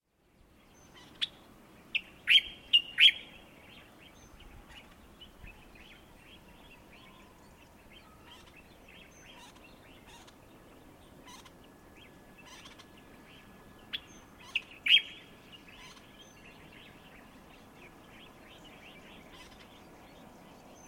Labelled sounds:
Common Bulbul (Pycnonotus barbatus)
- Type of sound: call
- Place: Province de Chtouka Ait Baha, Souss-Massa-Draâ, Morocco
- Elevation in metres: 20
- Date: 2015-12-21 07:00
- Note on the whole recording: Calling pre-dawn from dense bush; not seen